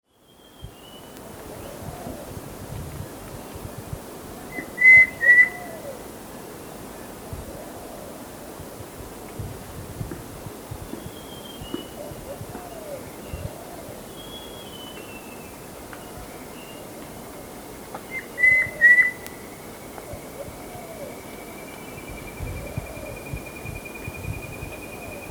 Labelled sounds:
Yellow-breasted Antpitta (Grallaria flavotincta)
- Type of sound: song
- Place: Carchi: Chilma, Ecuador
- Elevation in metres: 2295
- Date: 2002-04-06 07:00